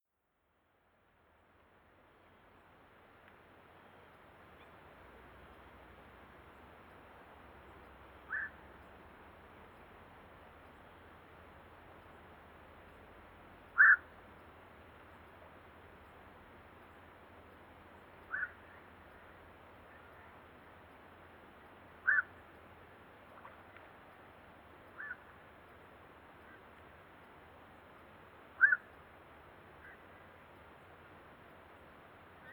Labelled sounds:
Black-crowned Night Heron (Nycticorax nycticorax)
- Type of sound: flight call
- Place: Achaia, Western Greece, Peloponnisos Dytiki Ellada ke Ionio, Greece
- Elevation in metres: 0
- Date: 2017-08-03 05:59
- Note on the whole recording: small flock of at least 4 individuals